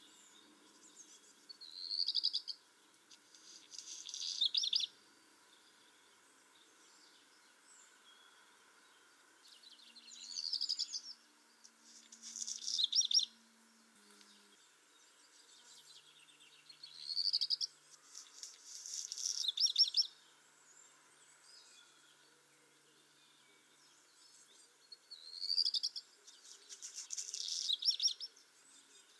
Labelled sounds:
Black Redstart (Phoenicurus ochruros)
- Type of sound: song